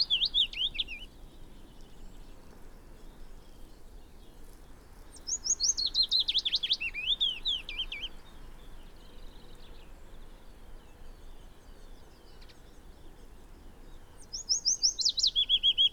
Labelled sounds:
Willow Warbler (Phylloscopus trochilus)
- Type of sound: song